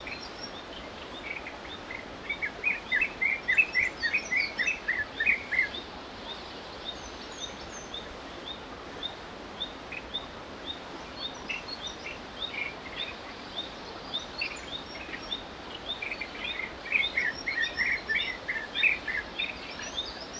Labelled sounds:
Placid Greenbul (Phyllastrephus placidus)
- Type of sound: song
- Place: Kimhandu Hill, Uluguru South F.R, Morogoro Region, Tanzania
- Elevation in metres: 1520
- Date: 1993-10-11 06:05
- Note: There might be at least three birds here (they are very social and often moves in flocks of 3-10 or more). A frog is heard throughout the sequence